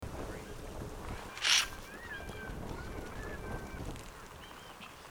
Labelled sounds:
Moorland Chat (Pinarochroa sordida)
- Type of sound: call
- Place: Dinsho wetlands, Ethiopia
- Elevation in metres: 3000
- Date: 2014-12-31 16:45
- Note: natural vocalization; a weird call from one of a pair of birds in a very aggressive interaction